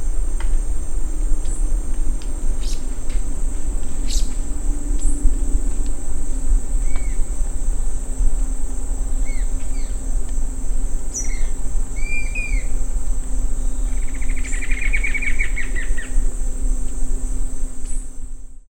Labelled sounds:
Ancient Antwren (Herpsilochmus gentryi)
- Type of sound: song